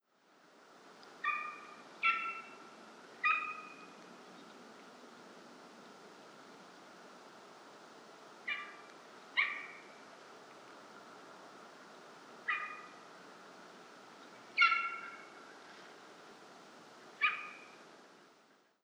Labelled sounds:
Golden Eagle (Aquila chrysaetos)
- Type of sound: call
- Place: Vindeln, Vindeln Municipality, Västerbottens län, Sweden
- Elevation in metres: 170
- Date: 2022-01-21 10:30
- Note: Exact locality undisclosed, site pinned at commune population center